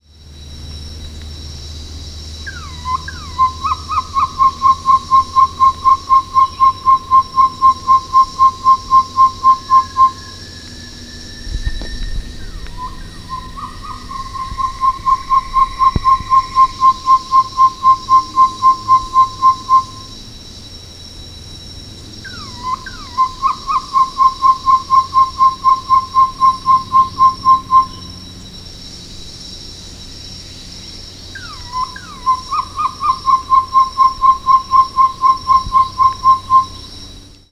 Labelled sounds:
Black-throated Babbler (Stachyris nigricollis)
- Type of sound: song
- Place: Ban Nai Chong 'pylon line forest', Thailand
- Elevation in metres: 80
- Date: 1990-05-06